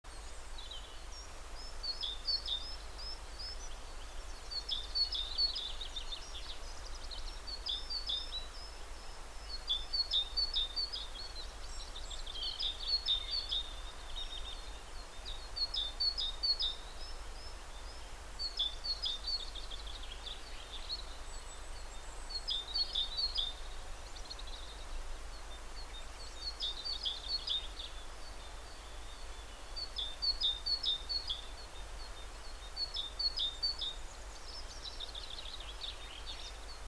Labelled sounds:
Great Tit (Parus major)
- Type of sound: song
- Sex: male
- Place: valle del río segura, sierra de segura, jaén, andalucía, Spain
- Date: 2017-03-18